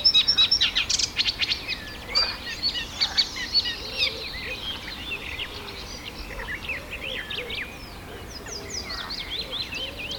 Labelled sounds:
Eurasian Reed Warbler (Acrocephalus scirpaceus)
- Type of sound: song